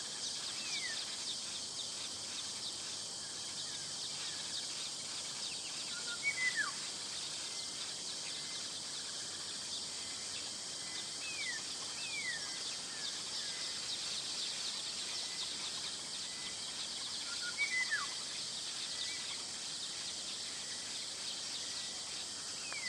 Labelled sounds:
Collared Palm Thrush (Cichladusa arquata)
- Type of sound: song
- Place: Hwange, Matabeleland North, Zimbabwe
- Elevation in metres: 950
- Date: 2014-11-17 08:00
- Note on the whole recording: Slightly different call compared to previous recordings